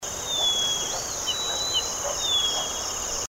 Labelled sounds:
Grey-headed Nigrita (Nigrita canicapillus)
- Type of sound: song
- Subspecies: canicapillus
- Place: Mount Cameroon, Cameroon
- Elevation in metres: 1100
- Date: 2012-03-27